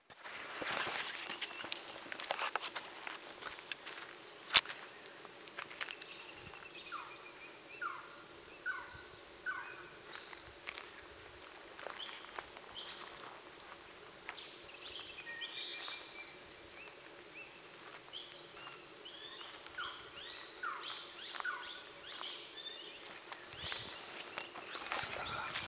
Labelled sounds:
Malabar Trogon (Harpactes fasciatus)
- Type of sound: call
- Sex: male
- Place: Tanasa, Thane, Maharashtra, India
- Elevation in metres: 90
- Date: 2015-02-08 10:30
- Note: BIrd was calling from foliage of forest while Spotting Forest owlet